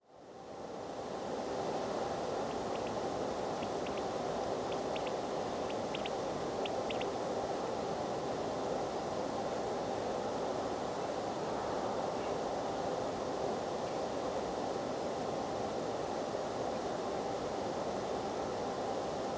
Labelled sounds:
Common Quail (Coturnix coturnix)
- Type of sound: nocturnal flight call
- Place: Tarnos, Landes, Nouvelle-Aquitaine, France
- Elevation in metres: 40
- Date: 2020-07-29 04:21